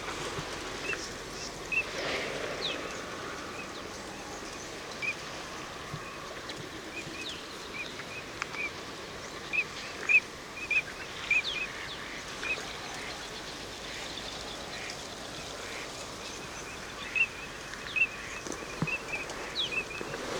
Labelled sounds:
Eurasian Teal (Anas crecca)
- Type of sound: flight call